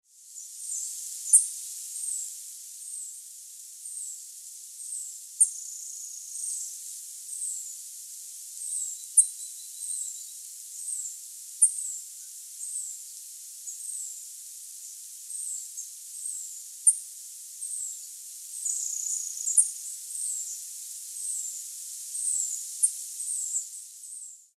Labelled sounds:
Masked Saltator (Saltator cinctus)
- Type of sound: Call
- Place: Finca La Carbonera (canon del rio Toche), Tolima, Colombia
- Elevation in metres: 2800
- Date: 1998-06-11